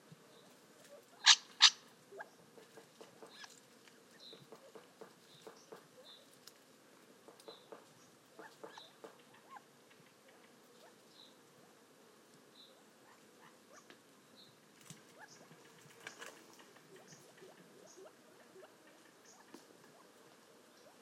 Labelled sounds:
Gambel's Quail (Callipepla gambelii)
- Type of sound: call